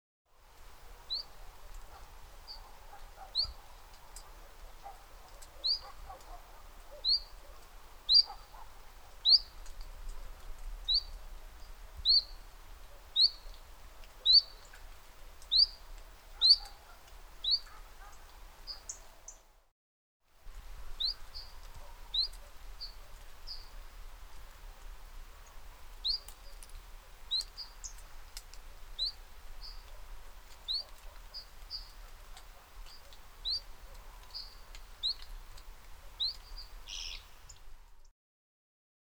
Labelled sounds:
Common Chiffchaff (Phylloscopus collybita)
- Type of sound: call
- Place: Działdowo, działdowski, Warmińsko-Mazurskie, Poland
- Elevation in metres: 150
- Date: 2020-10-24 09:00